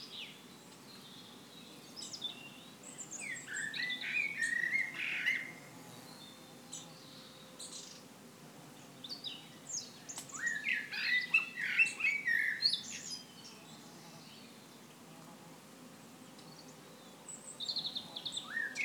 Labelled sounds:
Common Blackbird (Turdus merula)
- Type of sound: song